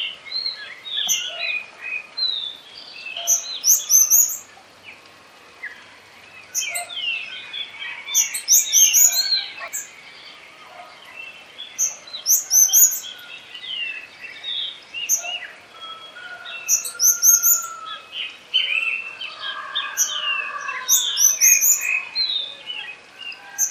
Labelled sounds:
Crowned Slaty Flycatcher (Griseotyrannus aurantioatrocristatus)
- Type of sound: song